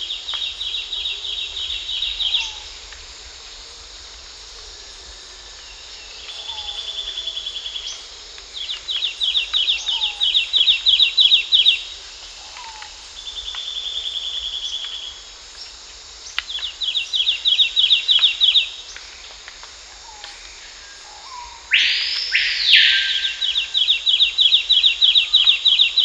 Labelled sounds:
Lemon-chested Greenlet (Hylophilus thoracicus)
- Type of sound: song